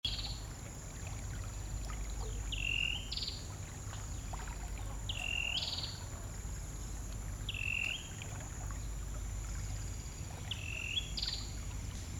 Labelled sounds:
Ashy Tailorbird (Orthotomus ruficeps)
- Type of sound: song
- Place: Langkawi, Kedah, Malaysia
- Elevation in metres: 320
- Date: 2015-08-20 09:30
- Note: Recording parameters: no modification. Habitat: The recording was done at a shrimp farm. Muddy shoreline and mangroves surrounded the lagoon. The vegetation was bushy and the tide was low. I want to acknowledge Jelle Scharingga's ID of the mystery bird for me